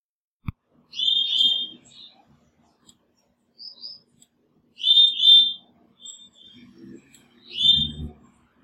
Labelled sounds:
Velvet-fronted Euphonia (Euphonia concinna)
- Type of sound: duet
- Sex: female, male
- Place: Purificación, Tolima, Colombia
- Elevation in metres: 300
- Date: 2018-07-26 10:07